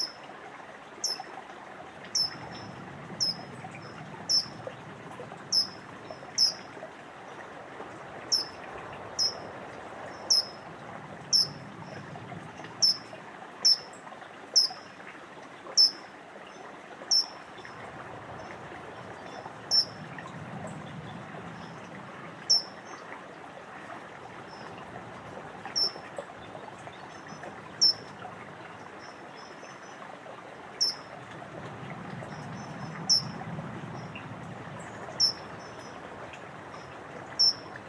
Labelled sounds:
Dunnock (Prunella modularis)
- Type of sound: call